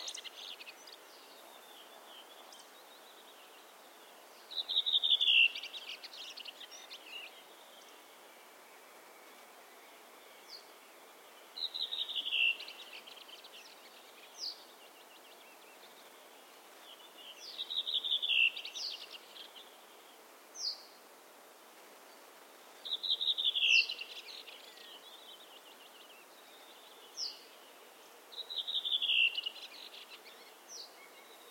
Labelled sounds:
Redwing (Turdus iliacus)
- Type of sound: song